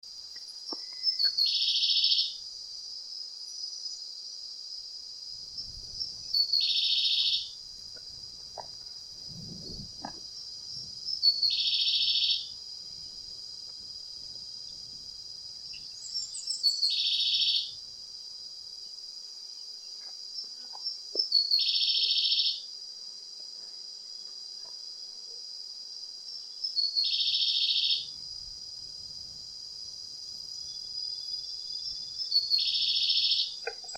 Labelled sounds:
Barratt's Warbler (Bradypterus barratti)
- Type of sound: song
- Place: Dannhauser Municipality, Amajuba, KwaZulu-Natal, South Africa
- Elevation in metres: 1900
- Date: 2018-12-21 14:11